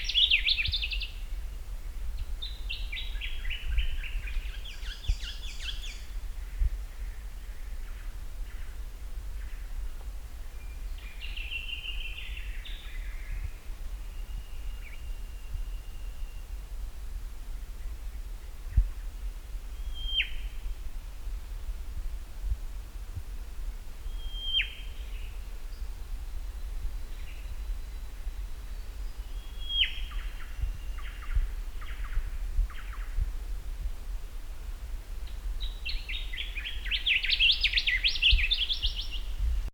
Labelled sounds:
Rufous Whistler (Pachycephala rufiventris)